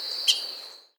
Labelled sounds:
White-lined Tanager (Tachyphonus rufus)
- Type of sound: call
- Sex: male
- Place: Santa Marta, Magdalena, Colombia
- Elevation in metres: 1300
- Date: 2018-12-04 07:30